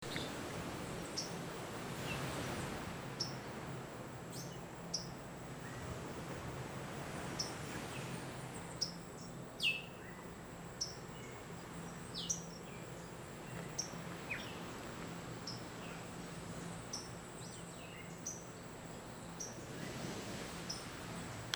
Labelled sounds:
Northern Waterthrush (Parkesia noveboracensis)
- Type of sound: song
- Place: Puerto Rico
- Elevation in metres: 1
- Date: 2015-11-24 17:18